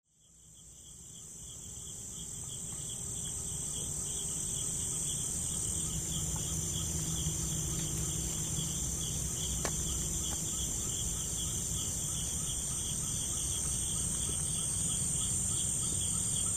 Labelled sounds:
Ferruginous Pygmy Owl (Glaucidium brasilianum)
- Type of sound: song
- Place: La Laguna, Villa de Álvarez Municipality, Colima, Mexico
- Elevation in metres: 1000
- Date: 2021-10-09 06:30
- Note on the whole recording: área abierta